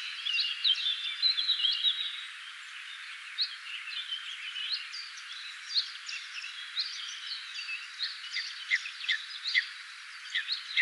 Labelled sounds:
Song Thrush (Turdus philomelos)
- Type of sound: song